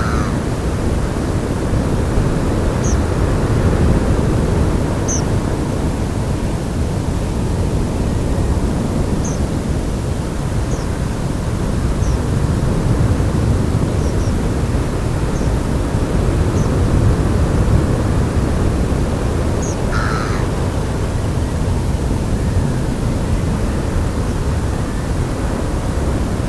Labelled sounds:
Tree Pipit (Anthus trivialis)
- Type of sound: flight call